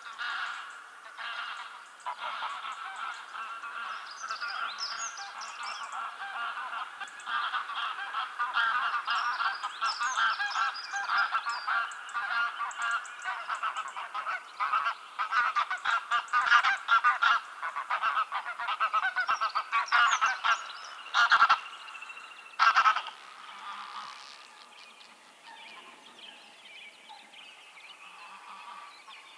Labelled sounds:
Greylag Goose (Anser anser)
- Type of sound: flight call